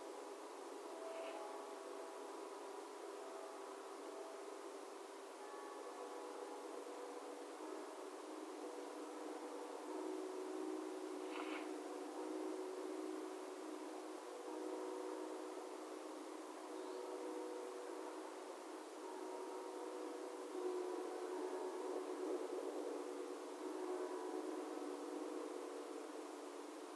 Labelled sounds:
Common Wood Pigeon (Columba palumbus)
- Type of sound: song